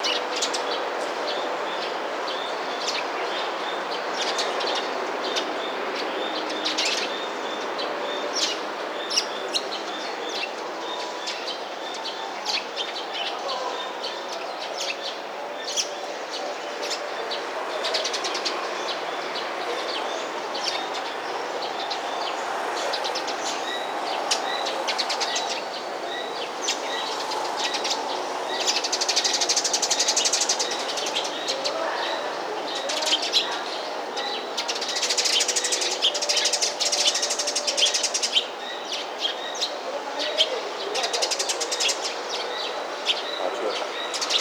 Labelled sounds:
Eurasian Tree Sparrow (Passer montanus)
- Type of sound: call
- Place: Wenhua Park (near Chiayi), Chiayi City, Taiwan Province, Taiwan
- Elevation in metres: 30
- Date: 2021-03-26 6:22
- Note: Rode NTG5 + Sound Device Mix Pre 3 background mammal: Palla's Tree Squirrel HPF 300Hz Normalized